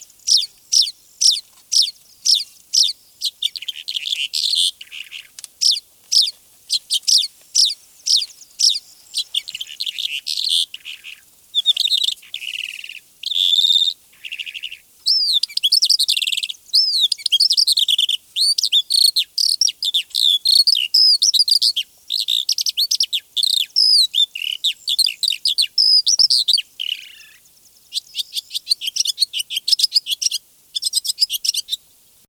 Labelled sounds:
Calandra Lark (Melanocorypha calandra)
- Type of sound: song